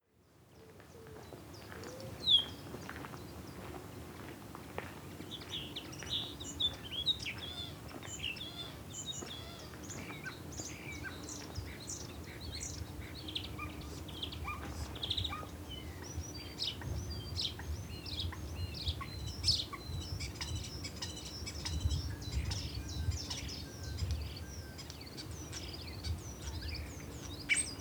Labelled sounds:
Common Starling (Sturnus vulgaris)
- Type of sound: imitation, song
- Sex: male
- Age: adult
- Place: Naturpark Stromberg-Heuchelberg, Baden-Württemberg, Germany
- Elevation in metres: 300
- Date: 2020-03-29 17:28
- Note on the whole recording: Field copse close to edge of forest and fruit orchard. Learned part of his craft at a farm (1:56). High-pass filter 75 Hz 48 dB